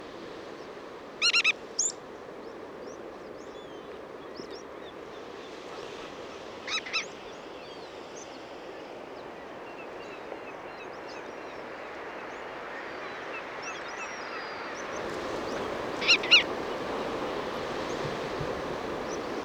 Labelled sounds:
Bar-tailed Godwit (Limosa lapponica)
- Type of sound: flight call
- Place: Île-de-Sein, Finistère, Bretagne, France
- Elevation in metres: 0
- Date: 2020-09-02 08:00